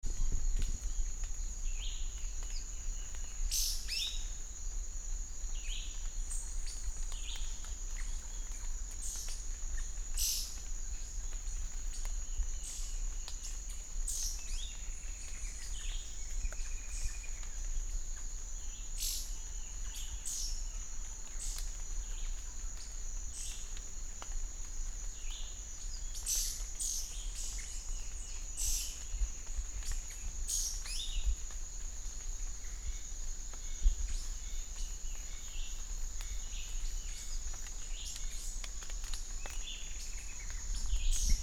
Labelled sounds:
Yellow-green Grosbeak (Caryothraustes canadensis)
- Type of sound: call, song
- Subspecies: brasiliensis
- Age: adult
- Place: Teixeira de Freitas, Bahia, Brazil
- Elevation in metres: 130
- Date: 2018-12-05 07:00
- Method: in the hand